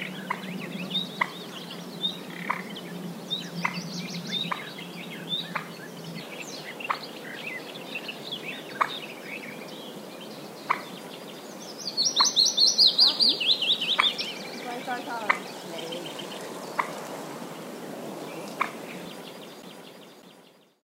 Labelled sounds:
Common Moorhen (Gallinula chloropus)
- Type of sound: call